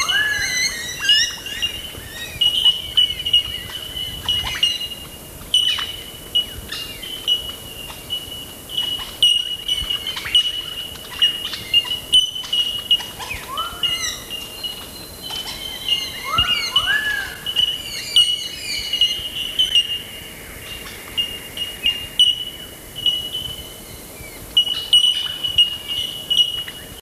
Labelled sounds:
Bell Miner (Manorina melanophrys)